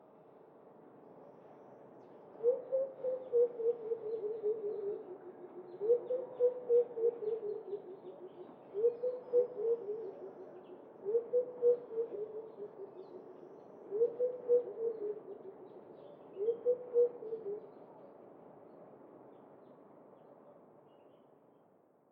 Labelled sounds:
Senegal Coucal (Centropus senegalensis)
- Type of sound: song
- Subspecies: senegalensis
- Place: Bamako rive droite, Mali
- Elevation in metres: 320
- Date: 2015-04-10 07:30
- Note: Probably a pair singing together